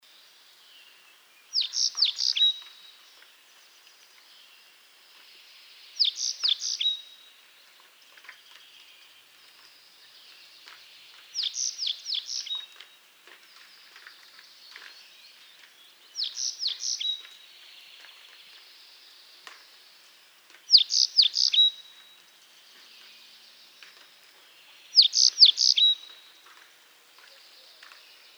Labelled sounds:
Yellow-eyed Junco (Junco phaeonotus)
- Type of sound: song
- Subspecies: palliatus
- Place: P.N. Cascada de Basaseachic, Chihuahua, Mexico
- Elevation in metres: 2000
- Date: 2013-08-14 05:19